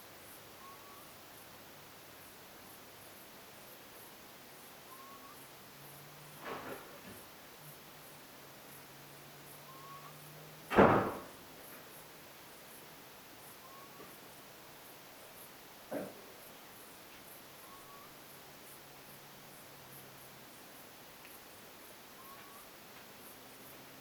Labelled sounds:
Little Owl (Athene noctua)
- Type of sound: call